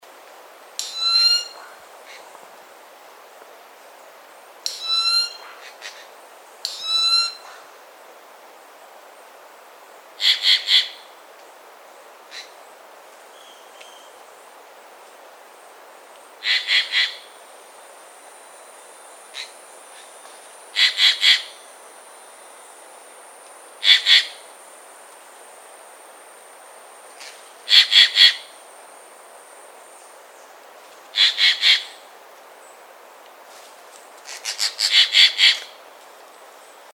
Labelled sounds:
Inca Jay (Cyanocorax yncas)
- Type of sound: call
- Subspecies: yncas
- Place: Parque Nacional Podocarpus, sector Rio Bombuscaro, Zamora-Chinchipe, Ecuador
- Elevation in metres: 1000
- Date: 2001-09-26 12:00
- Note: A second bird calls in the background